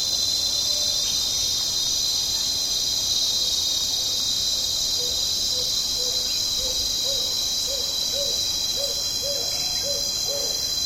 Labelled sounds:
Narina Trogon (Apaloderma narina)
- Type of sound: song